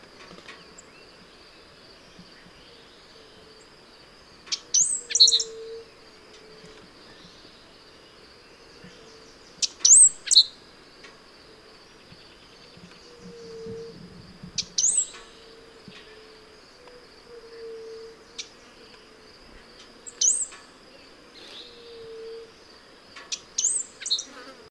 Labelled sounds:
Five-striped Sparrow (Amphispizopsis quinquestriata)
- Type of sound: song